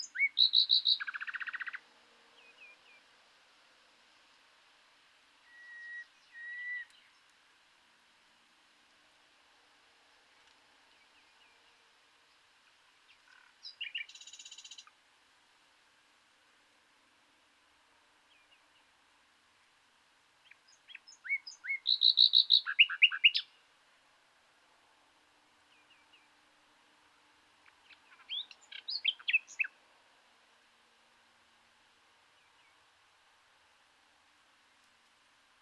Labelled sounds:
Common Nightingale (Luscinia megarhynchos)
- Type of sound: song